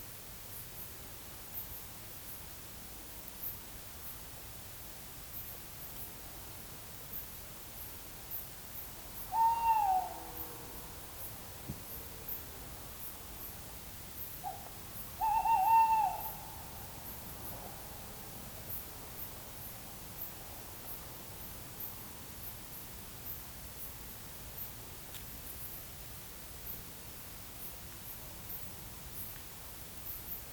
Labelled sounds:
Tawny Owl (Strix aluco)
- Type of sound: song